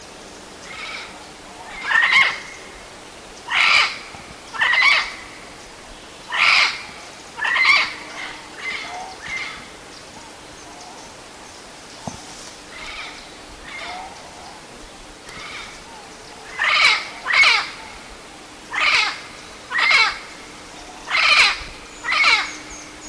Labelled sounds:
Yellow-naped Amazon (Amazona auropalliata)
- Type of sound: call, song
- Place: Sendero Potosí., Nicaragua
- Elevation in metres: 380
- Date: 2016-01-07 08:00
- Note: Sendero Potosí